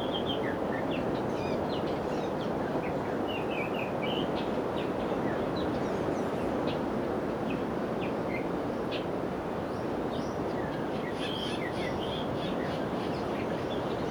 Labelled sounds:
Seychelles Warbler (Acrocephalus sechellensis)